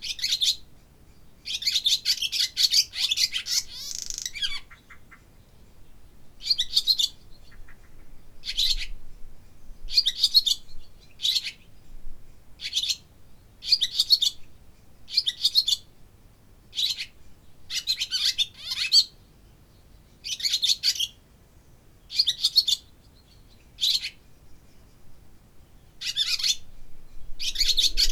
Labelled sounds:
Barn Swallow (Hirundo rustica)
- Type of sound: call